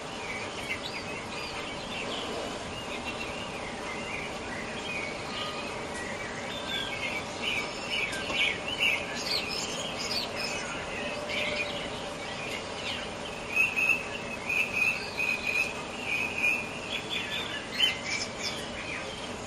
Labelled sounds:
Song Thrush (Turdus philomelos)
- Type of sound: song